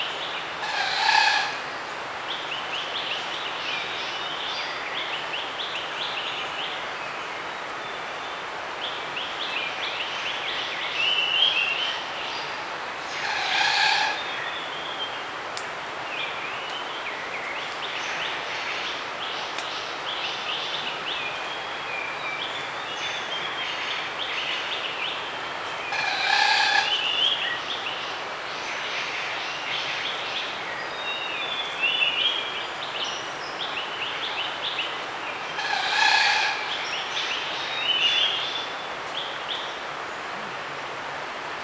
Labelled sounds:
African Broadbill (Smithornis capensis)
- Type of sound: song
- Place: Vikongwa camp and general area, Ndundulu, Udzungwa Mts, Tanzania
- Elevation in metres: 1385
- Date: 2018-11-03 06:15
- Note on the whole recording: Volume increase applied using Audacity. Despite the almost dominating black-headed apalis - I do think it is fearly easy to pick out the african broadbill's 'song' (sound produced by the wings) - "breeew"